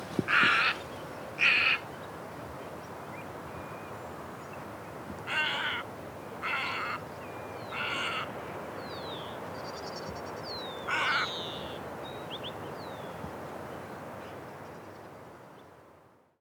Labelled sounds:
Little Egret (Egretta garzetta)
- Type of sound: flight call
- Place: Salinas da Ribeira do Almargem, Tavira, Faro, Portugal
- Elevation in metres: 0
- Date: 2021-10-13 08:02